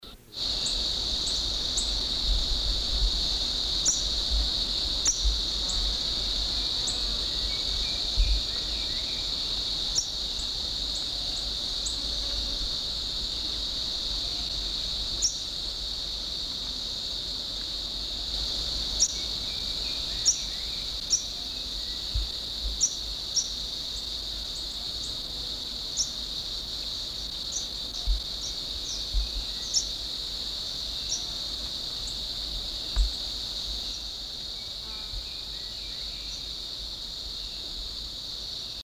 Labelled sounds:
Grand Rhabdornis (Rhabdornis grandis)
- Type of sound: song?
- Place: Luzon, Cagayan Province, Isabella, Sierra Madre Mts., Mt. Hamut, Philippines
- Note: High pitched calls, possibly the song. lost the original and this is a copy kindly provided to me by Des Allen